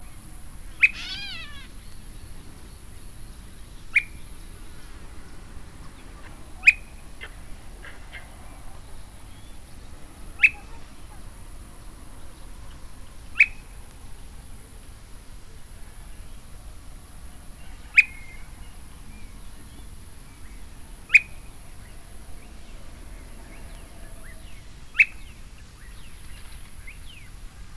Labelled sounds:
Brown-crested Flycatcher (Myiarchus tyrannulus)